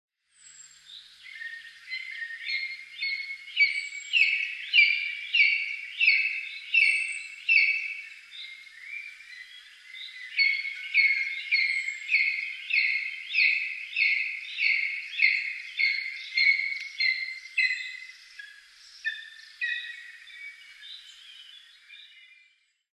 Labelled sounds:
Lesser Spotted Eagle (Clanga pomarina)
- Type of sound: begging call, call
- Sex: female
- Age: adult
- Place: Powiat warszawski zachodni, Mazowieckie, Poland
- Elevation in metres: 100
- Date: 2017-06-04 11:00
- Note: Female begging for food, and food delivery from male, with frightening thrill of male on the end